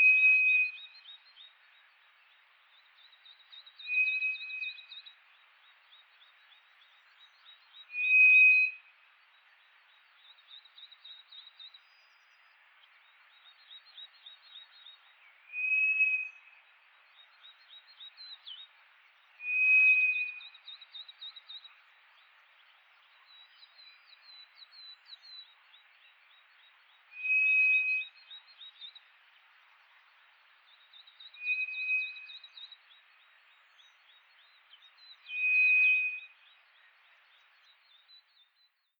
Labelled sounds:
White's Thrush (Zoothera aurea)
- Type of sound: song